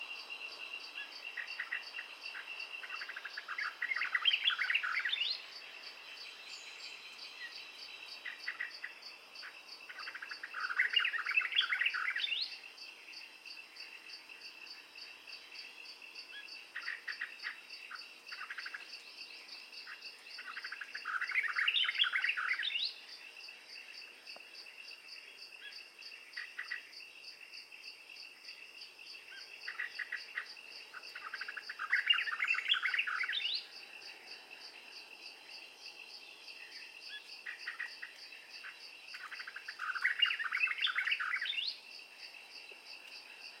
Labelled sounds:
Little Greenbul (Eurillas virens)
- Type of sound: song
- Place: Kakum National Park, Ghana
- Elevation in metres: 200
- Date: 2022-12-30 07:00